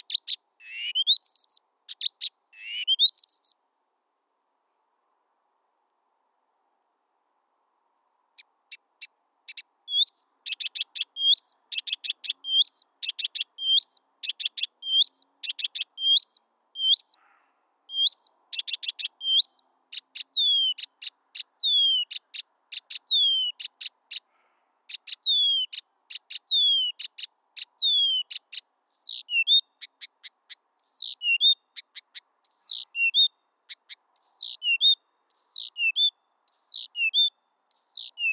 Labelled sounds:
Blyth's Reed Warbler (Acrocephalus dumetorum)
- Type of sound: song